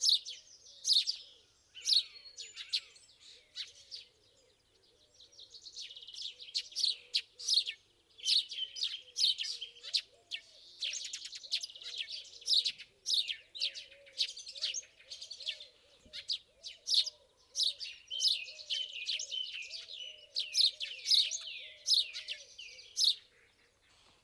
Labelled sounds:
House Sparrow (Passer domesticus)
- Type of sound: call